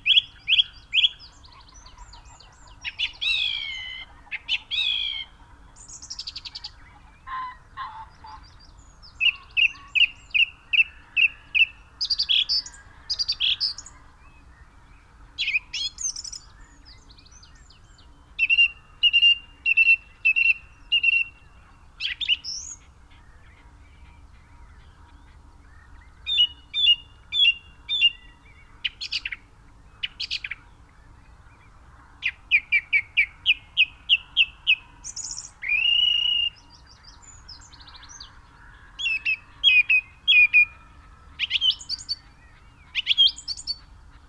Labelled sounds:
Song Thrush (Turdus philomelos)
- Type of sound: song